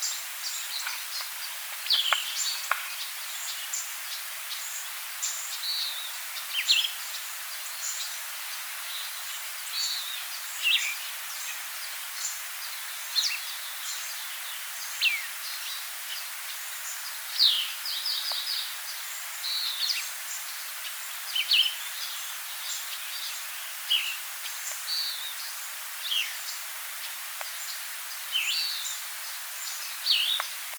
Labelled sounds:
Plumbeous Vireo (Vireo plumbeus)
- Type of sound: song